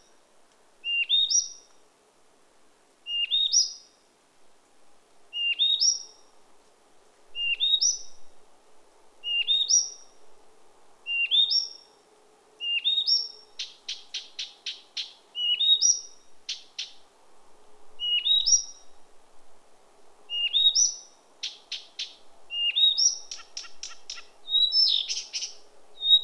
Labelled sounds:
Blyth's Reed Warbler (Acrocephalus dumetorum)